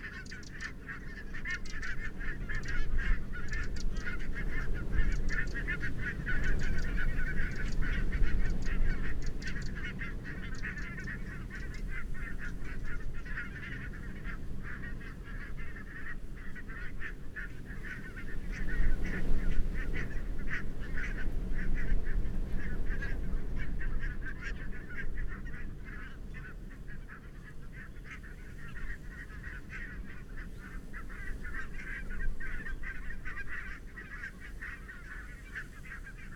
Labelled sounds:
Barnacle Goose (Branta leucopsis)